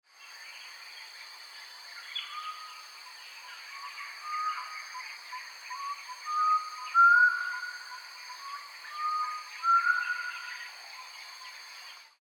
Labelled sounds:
Black Cuckoo (Cuculus clamosus)
- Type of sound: song
- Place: Mubwindi trail, Ruhija, Bwindi Impenetrable Forest, Uganda
- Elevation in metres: 2200
- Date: 2015-02-27 10:03